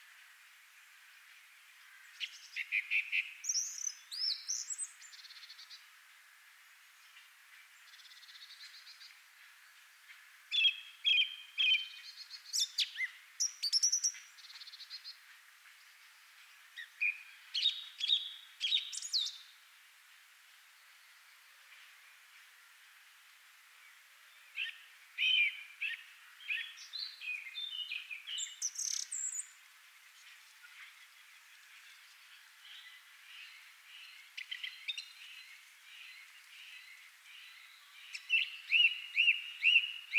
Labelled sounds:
Song Thrush (Turdus philomelos)